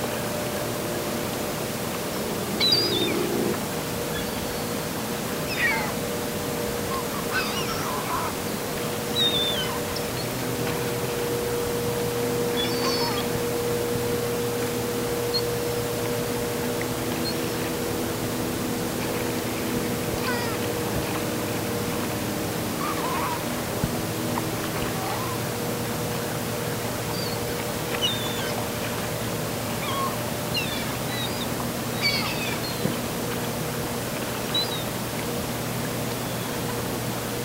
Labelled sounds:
Ring-billed Gull (Larus delawarensis)
- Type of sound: call